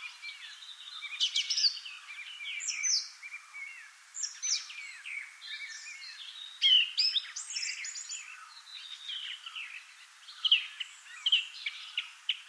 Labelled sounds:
Song Thrush (Turdus philomelos)
- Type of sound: song